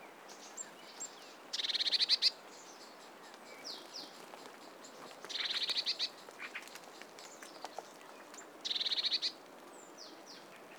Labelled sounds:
Azure Tit (Cyanistes cyanus)
- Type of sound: call
- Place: Kazachka, Karasay District, Kazakhstan
- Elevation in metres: 1780
- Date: 2022-06-18 11:40